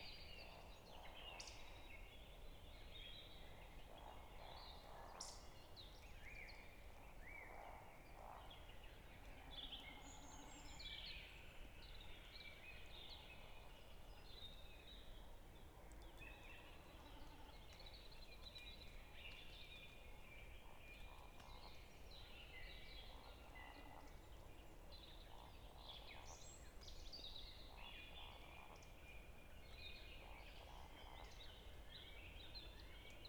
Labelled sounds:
Eurasian Woodcock (Scolopax rusticola)
- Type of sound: song